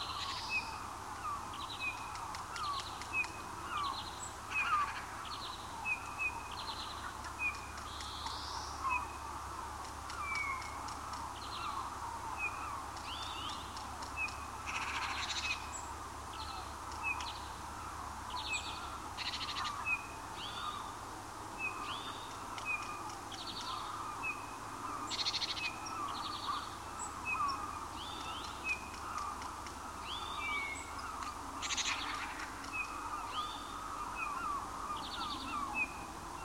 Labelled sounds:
Eurasian Bullfinch (Pyrrhula pyrrhula)
- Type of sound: dawn chorus